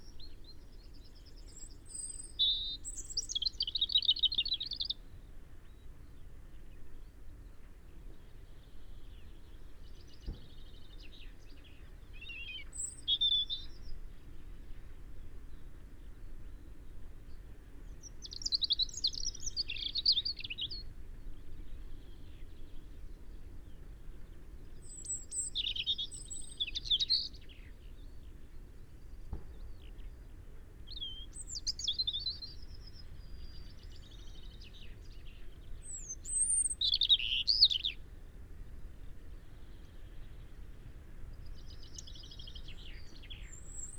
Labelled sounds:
European Robin (Erithacus rubecula)
- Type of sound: song
- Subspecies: melophilus
- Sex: male
- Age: adult
- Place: Ryedale District (near West Lutton), North Yorkshire, England, United Kingdom
- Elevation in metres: 90
- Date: 2023-02-23 07:03